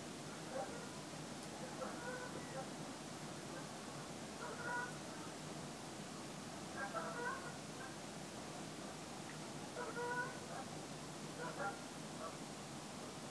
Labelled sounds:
Canada Goose (Branta canadensis)